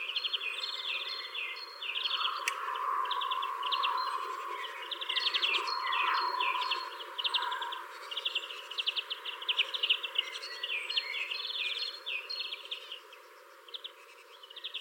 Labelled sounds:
European Greenfinch (Chloris chloris)